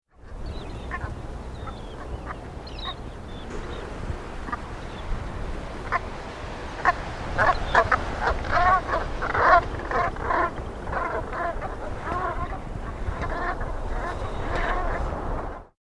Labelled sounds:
Brant Goose (Branta bernicla)
- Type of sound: call
- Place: Ouddorp, Goeree, Zeeland, Netherlands
- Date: 2006-12-29 13:10
- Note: About 6 birds flying over